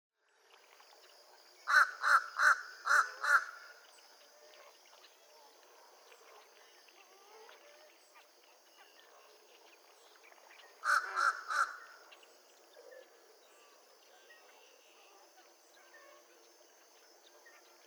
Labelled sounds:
Fish Crow (Corvus ossifragus)
- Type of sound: call, flight call
- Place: Viera Wetlands, Florida, United States
- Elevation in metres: 10
- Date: 2013-12-23 08:34
- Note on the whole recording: called from dead palm tree in middle of marsh, in flight last call